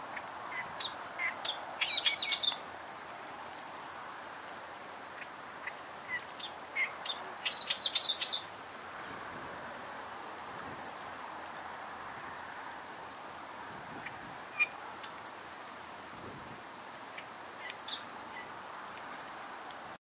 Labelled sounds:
Clamorous Reed Warbler (Acrocephalus stentoreus)
- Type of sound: song